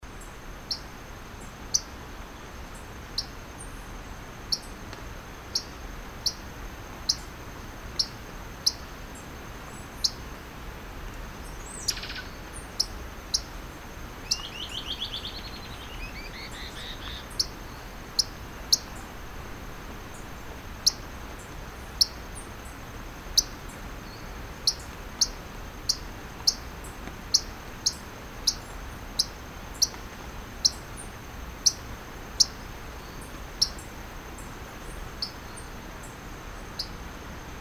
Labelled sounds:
Buff-rumped Warbler (Myiothlypis fulvicauda)
- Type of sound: call
- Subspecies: semicervina
- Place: Pichincha: Río Guaycuyacu, Ecuador
- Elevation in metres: 500
- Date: 2016-11-02 07:37
- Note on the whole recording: near ground in roadside shrubbery near stream